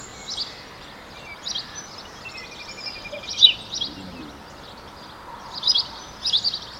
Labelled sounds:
Little Grebe (Tachybaptus ruficollis)
- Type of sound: nocturnal flight call
- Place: Wimborne Dorset, United Kingdom
- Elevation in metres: 20
- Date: 2021-06-30 04:00
- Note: I am not very sure of the call at 2.5kh, I am inclined to think it is a Little Grebe rather than a Whimbrel. Would anybody be able to confirm one way or other please